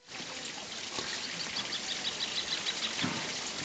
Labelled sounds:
Plain Thornbird (Phacellodomus inornatus)
- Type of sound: song
- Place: Santa María, Boyacá, Colombia
- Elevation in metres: 1100
- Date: 2016-04-27 11:00